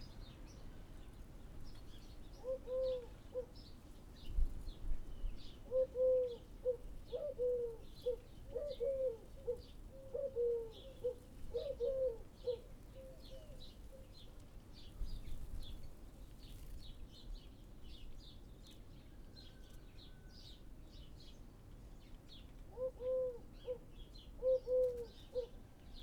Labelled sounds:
Eurasian Collared Dove (Streptopelia decaocto)